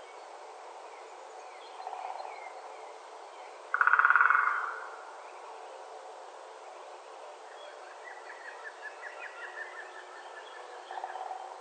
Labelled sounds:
Great Spotted Woodpecker (Dendrocopos major)